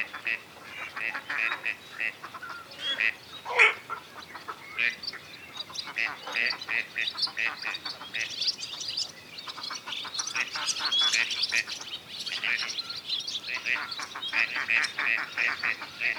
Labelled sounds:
Gadwall (Mareca strepera)
- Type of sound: call